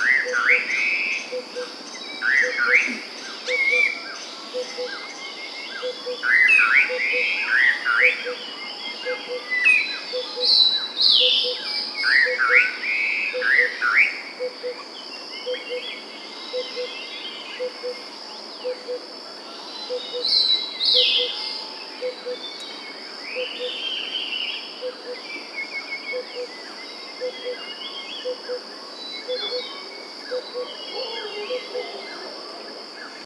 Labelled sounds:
Oriental Cuckoo (Cuculus optatus)
- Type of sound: song